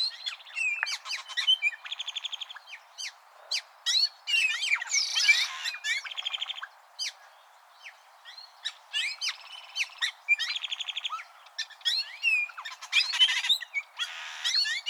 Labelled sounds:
Austral Blackbird (Curaeus curaeus)
- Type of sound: song